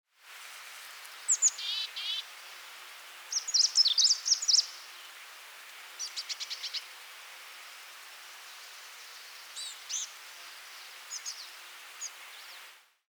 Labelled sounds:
Willow Tit (Poecile montanus)
- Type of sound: call
- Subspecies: songarus
- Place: Balshoye Almatinskyi Ozera and further down to Almaty, Kazakhstan
- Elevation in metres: 2200
- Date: 2013-07-17 09:00